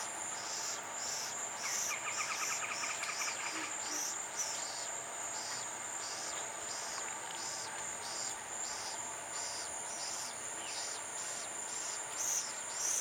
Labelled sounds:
Red-bellied Woodpecker (Melanerpes carolinus)